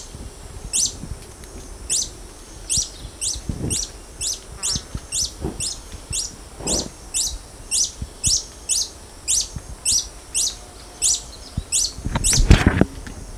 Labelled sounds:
Long-billed Hermit (Phaethornis longirostris)
- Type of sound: song